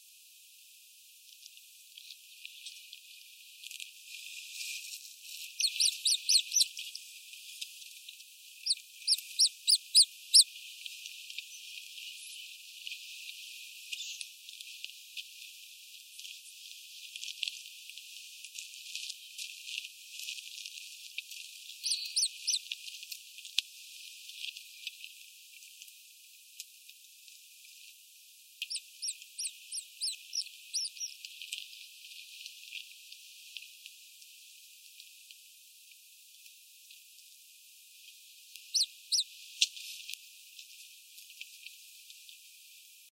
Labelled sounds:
Long-trained Nightjar (Macropsalis forcipata)